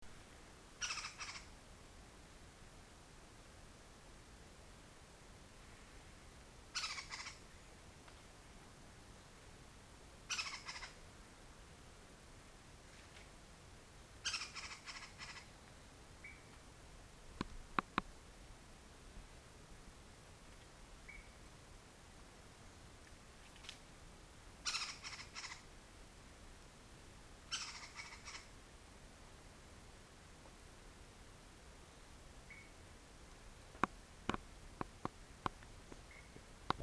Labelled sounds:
Yucatan Woodpecker (Melanerpes pygmaeus)
- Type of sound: call
- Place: Guanaja, Road to North-East Bight, Honduras
- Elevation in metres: 30
- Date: 2017-01-22 11:00
- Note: Bird was only glimpsed and could not note if male or female